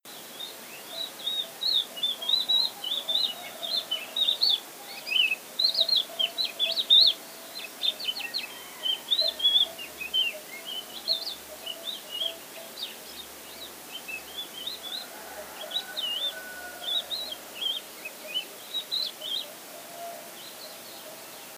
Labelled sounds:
Thekla's Lark (Galerida theklae)
- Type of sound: song
- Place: Tierra de Barros (near Hornachos), Badajoz, Extremadura, Spain
- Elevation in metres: 550
- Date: 2020-03-25 06:30
- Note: High-pass 1000hz Normalized -6db Sound-trapped